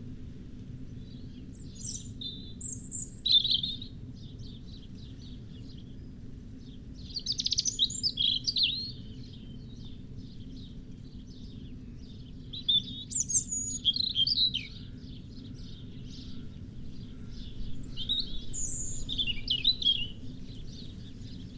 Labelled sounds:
European Robin (Erithacus rubecula)
- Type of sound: song